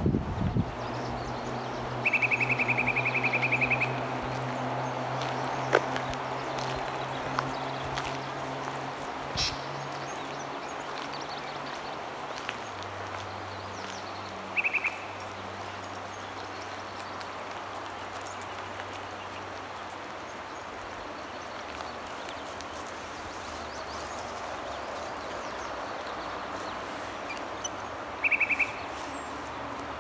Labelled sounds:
Yellow-breasted Chat (Icteria virens)
- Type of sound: song